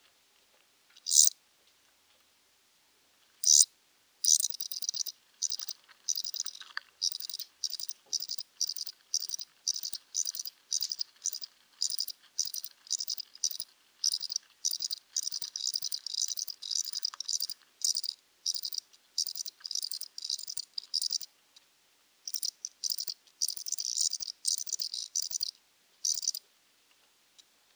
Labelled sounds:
Eastern Cricket (Modicogryllus frontalis)
- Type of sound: calling song
- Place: Arrondissement de Colmar-Ribeauvillé (near Eguisheim), Haut-Rhin, Grand Est, France
- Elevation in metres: 190
- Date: 2023-07-29 18:00